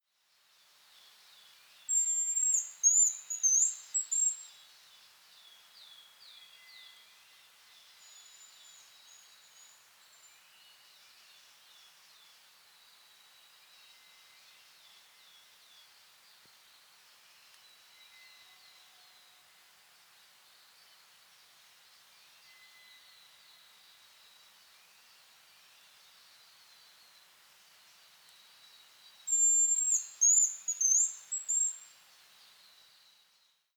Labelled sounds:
Hazel Grouse (Tetrastes bonasia)
- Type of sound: song
- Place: Khinganskiy Zapovednik, Russian Federation
- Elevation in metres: 170
- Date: 2017-05-11 04:00